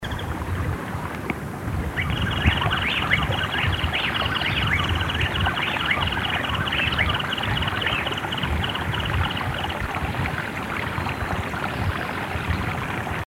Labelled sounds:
Chusquea Tapaculo (Scytalopus parkeri)
- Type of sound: song, nv
- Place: Azuay: upper Gualaceo-Limón road, Ecuador
- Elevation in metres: 3000
- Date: 1987-06-21